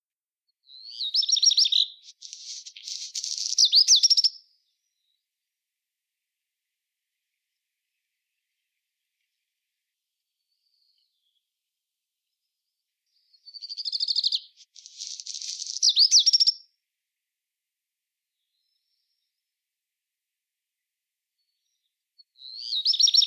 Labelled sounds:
Black Redstart (Phoenicurus ochruros)
- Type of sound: song
- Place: Neuve-Église, Bas-Rhin, Grand Est, France
- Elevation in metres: 300
- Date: 2017-04-18 05:13